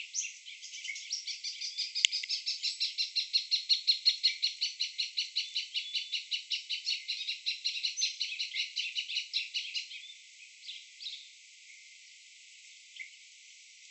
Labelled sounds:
Rufous-fronted Thornbird (Phacellodomus rufifrons)
- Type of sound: song
- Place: Moyobamba, San Martín, Peru
- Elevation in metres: 850
- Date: 2018-09-07 09:30